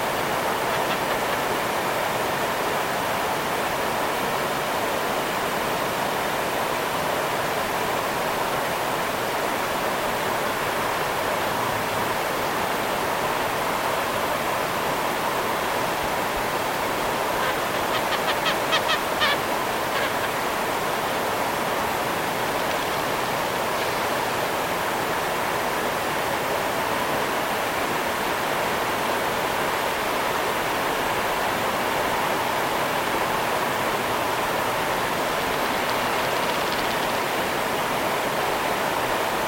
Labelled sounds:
Bufflehead (Bucephala albeola)
- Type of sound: call
- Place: Black Rock Park, Croton, New York, United States
- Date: 2015-01-22 16:40
- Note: Two call series from a duck; the second is better. There are also wing flaps or other sounds. I presume it is a display. Birds present in this location included Canada Goose, Mallard, Gadwall, Hooded Merganser and Bufflehead. Scaups or Ring-necked Ducks have been seen here recently as well. My best guess is Bufflehead, but I'm not sure of the sex